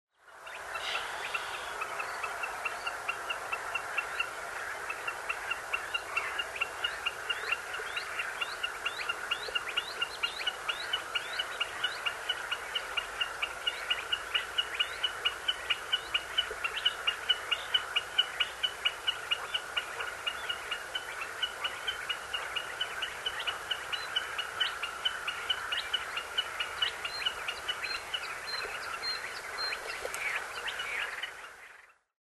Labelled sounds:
Common Snipe (Gallinago gallinago)
- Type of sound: call
- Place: Turaŭ, Žytkavicki rajon, Homieĺskaja voblasć, Belarus
- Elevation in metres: 120
- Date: 2018-05-08 21:30
- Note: While I was recording the sound of porzana porzana, this sound came also out of the prypyat river meadows